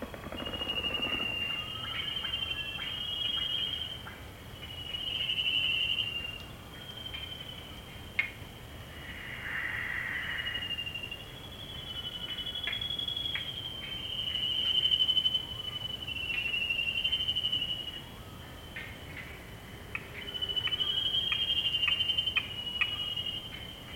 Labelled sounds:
Band-tailed Guan (Penelope argyrotis)
- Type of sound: song